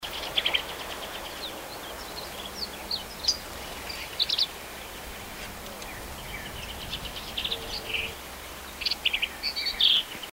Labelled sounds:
Black-capped Vireo (Vireo atricapilla)
- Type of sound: song
- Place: Lost Maples State Park, Bandera County, Texas, United States
- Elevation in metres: 600
- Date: 2013-06-28 11:00